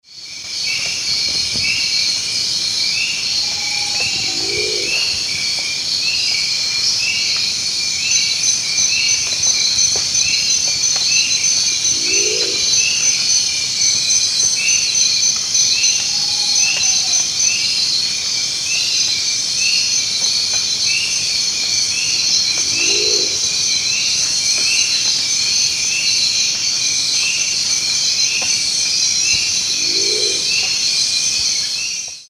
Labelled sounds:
Crested Owl (Lophostrix cristata)
- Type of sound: song
- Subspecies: wedeli
- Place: Esmeraldas: right bank Rio Santiago, above Estero Pote 7 km E Playa de Oro, Ecuador
- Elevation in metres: 330
- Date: 1999-10-22 18:55